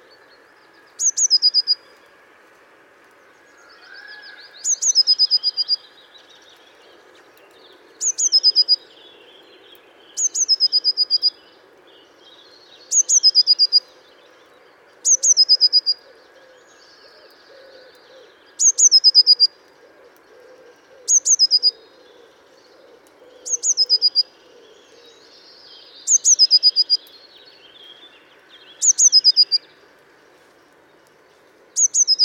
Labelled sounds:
Eurasian Blue Tit (Cyanistes caeruleus)
- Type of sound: song